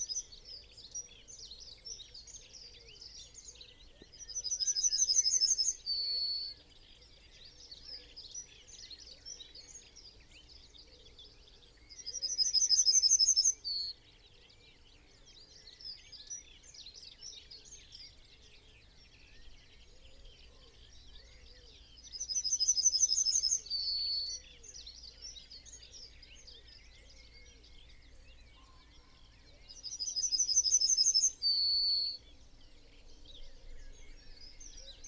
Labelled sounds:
Yellowhammer (Emberiza citrinella)